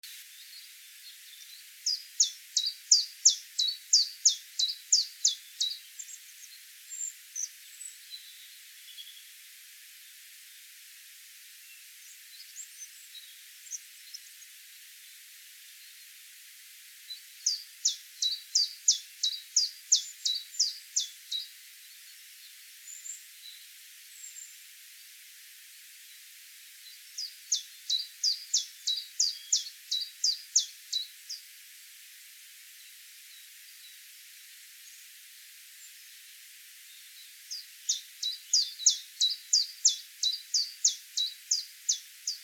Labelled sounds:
Common Chiffchaff (Phylloscopus collybita)
- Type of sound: song
- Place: augsburg-siebentischwald-ehem. behringer hof, Germany
- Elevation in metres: 500
- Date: 2017-03-29 17:00
- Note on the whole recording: in mixed forest ...sound was trapped -habi: WESTatBUAbush